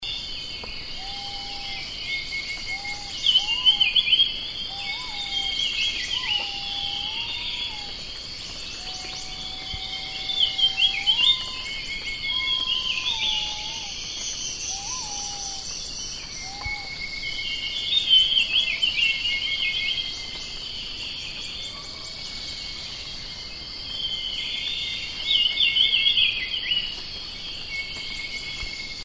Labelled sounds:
White-bellied Green Pigeon (Treron sieboldii)
- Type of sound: song
- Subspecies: sieboldii
- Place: Qimei, Ruisui Township, Hualien County, Taiwan
- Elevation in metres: 130
- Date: 2012-03-30 05:49